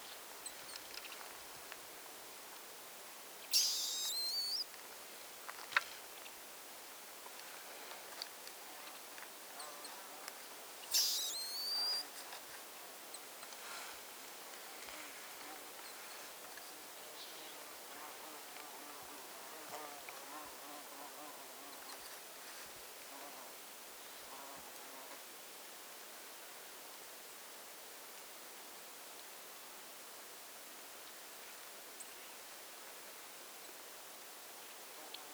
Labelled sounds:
Crag Chilia (Ochetorhynchus melanurus)
- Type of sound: call